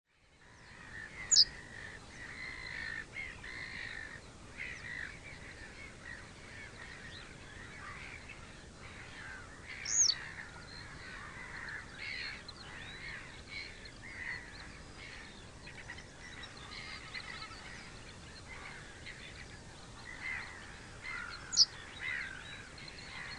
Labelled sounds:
Western Yellow Wagtail (Motacilla flava)
- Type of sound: song
- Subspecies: thunbergi
- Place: Hjälstaviken, Uppland, Sweden
- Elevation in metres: 50
- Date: 2012-05-27 20:30
- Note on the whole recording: Flava is the normal ssp here, but this (paired) bird had a thunbergi head pattern